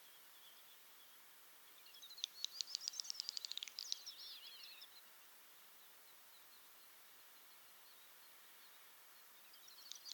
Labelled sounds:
Great Snipe (Gallinago media)
- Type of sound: song